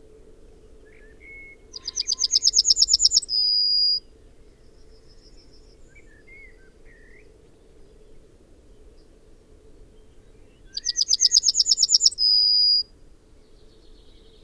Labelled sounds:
Yellowhammer (Emberiza citrinella)
- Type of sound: song